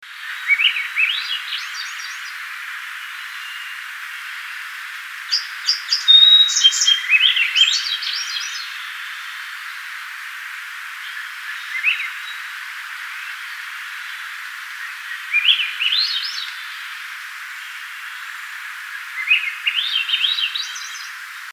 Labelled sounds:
Swainson's Thrush (Catharus ustulatus)
- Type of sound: call, song
- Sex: male
- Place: Smith Bybee Wetlands, North Portland, Multnomah County, Oregon, United States
- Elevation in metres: 0
- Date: 2020-07-22 11:16